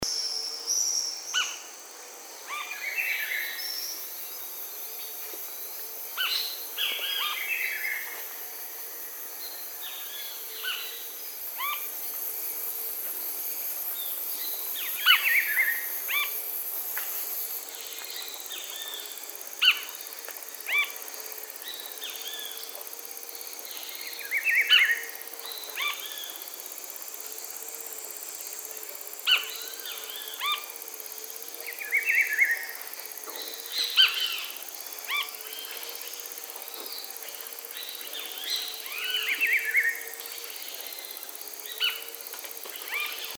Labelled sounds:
Plain-crowned Spinetail (Synallaxis gujanensis)
- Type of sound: song
- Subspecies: gujanensis
- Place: Palumeu, Suriname
- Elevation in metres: 170
- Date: 2011-03-13 17:30
- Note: Response to playback from a bird about 1-2m up in dense grass by edge of flooded area by second growth